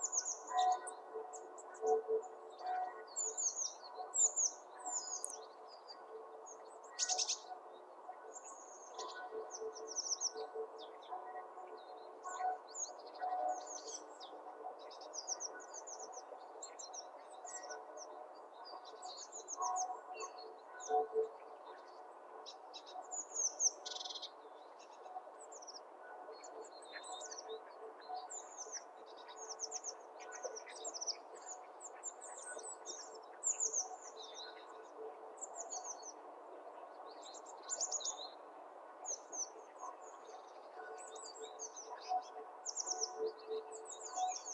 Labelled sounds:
Eurasian Blue Tit (Cyanistes caeruleus)
- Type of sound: call